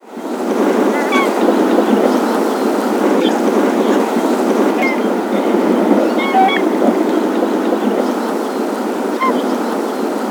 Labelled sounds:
Nene (Branta sandvicensis)
- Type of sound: call
- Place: Hosmer Grove, Haleakala N. P., Maui, Hawaiian Is., USA, United States
- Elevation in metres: 2000
- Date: 2016-06-14 08:01
- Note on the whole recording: Three birds were calling while flying over native shrubland on Haleakalā along nature trail at Hosmer Grove Campground. They landed on a rocky outcropping, but were silent while standing on the ground